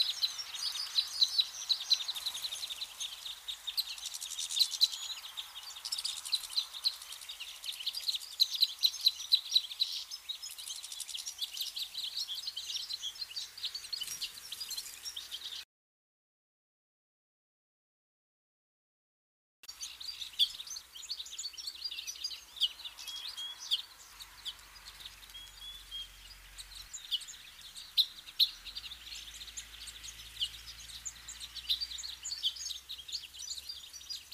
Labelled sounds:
Red Crossbill (Loxia curvirostra)